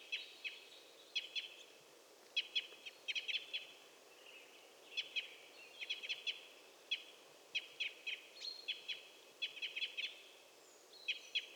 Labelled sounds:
Red Crossbill (Loxia curvirostra)